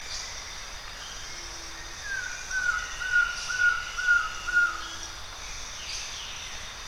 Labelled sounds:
Black-throated Trogon (Trogon rufus)
- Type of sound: song
- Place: Boa Nova humid area, Bahia, Brazil
- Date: 2004-02-06 05:45
- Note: ID certainty 90%. (Archiv. tape 308 side B track 16 seq. A)